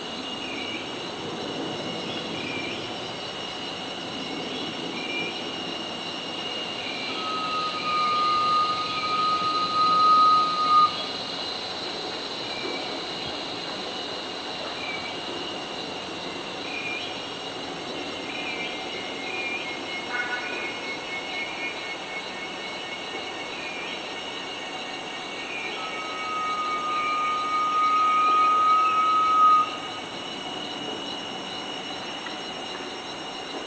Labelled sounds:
Black-crowned Pitta (Erythropitta ussheri)
- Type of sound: song